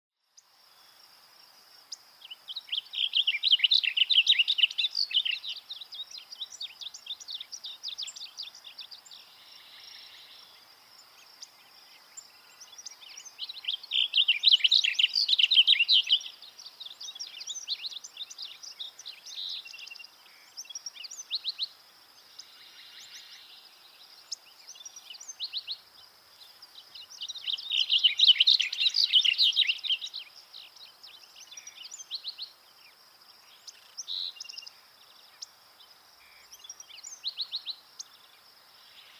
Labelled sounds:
Blue Grosbeak (Passerina caerulea)
- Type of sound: song
- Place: Proctor parking and trailhead, Madera Canyon, Arizona, United States
- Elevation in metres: 1300
- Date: 2012-07-23 06:58